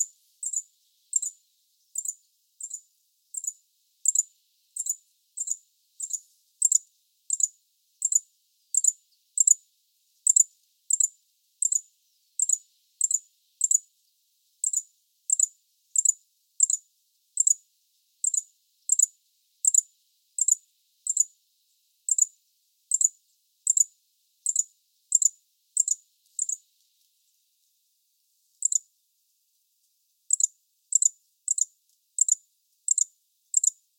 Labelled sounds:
Santa Marta Wren (Troglodytes monticola)
- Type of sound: call
- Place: Laguna #3, Complejo de Lagunas de Sevilla, Sierra Nevada de Santa Marta, Ciénaga, Magdalena, Colombia
- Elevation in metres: 3800
- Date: 2016-12-18 08:30